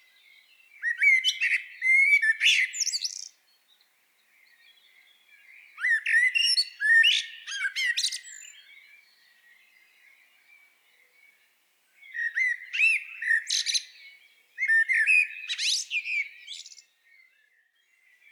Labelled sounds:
Common Blackbird (Turdus merula)
- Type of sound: dawn song